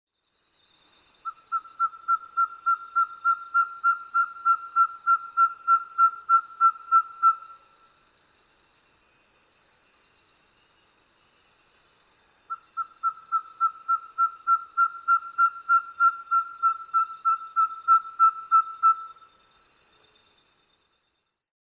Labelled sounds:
Ferruginous Pygmy Owl (Glaucidium brasilianum)
- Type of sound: song
- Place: Yacutinga Lodge, Andresito, Misiones, Argentina